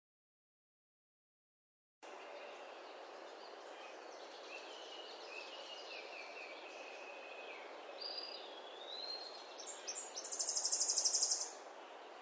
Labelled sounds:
Tennessee Warbler (Leiothlypis peregrina)
- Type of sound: song
- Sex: male
- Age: adult
- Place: Esopus (near New Paltz), Ulster County, New York, United States
- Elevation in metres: 110
- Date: 2023-05-20 06:00
- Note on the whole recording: 48° F Mostly Cloudy, Wind 3 on the Beaufort Scale Mature Forest with houses and roads throughout. Shale outcroppings and rock wall. High Pass Filter Used at 250 hZ, Normalized to -3dB. Light Noise Reduction Used. High Pass Filter Used at 350 hZ, Normalized to -5dB. Background Species: Baltimore Oriole, Red-bellied Woodpecker, Tufted Titmouse, Northern Cardinal